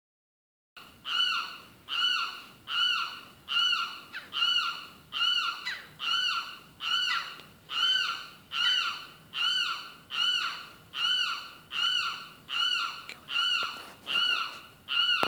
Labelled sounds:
Limpkin (Aramus guarauna)
- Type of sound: call
- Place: Alva, Lee County, Florida, United States
- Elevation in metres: 0
- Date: 2014-03-08 20:30
- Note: This recording was taken from an oxbow on the Caloosahatchee River at about 10:30 pm, March 11. I know it's a limpkin in the foreground but there's another bird you can hear distinctly. I haven't heard this sound coming from any of the limpkin recordings that I've listened to. I suspect that it may be another limpkin occasionally coming in to roost. Some of my birding friends have suggested that it may be a frog but the night this recording was taken we heard the bird come in from upstream and land near the limpkin. Please chime in If you have heard a limpkin or another bird making this noise. Thanks in advance, Paul